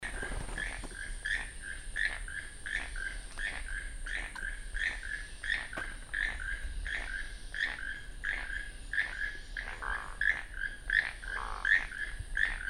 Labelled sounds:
Keel-billed Toucan (Ramphastos sulfuratus)
- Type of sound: song
- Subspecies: brevicarinatus
- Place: Altos del Torreón, Altos de Cerro Azul, Panama
- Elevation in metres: 800
- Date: 2014-05-11 09:30
- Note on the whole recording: A (family?) group of several birds moving through high branches, not "posing" on exposed limb. At least two birds calling, at different pitches